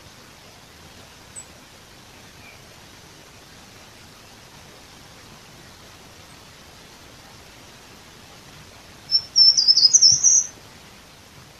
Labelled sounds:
Short-toed Treecreeper (Certhia brachydactyla)
- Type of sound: song